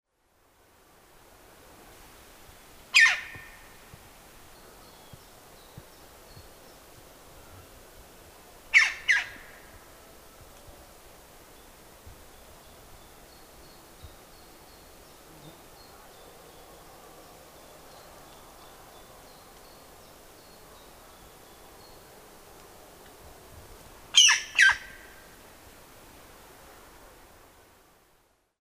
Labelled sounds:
European Green Woodpecker (Picus viridis)
- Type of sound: call
- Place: Piaski, Podlaskie Voivodeship, Poland
- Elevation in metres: 110
- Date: 2015-07-04 11:30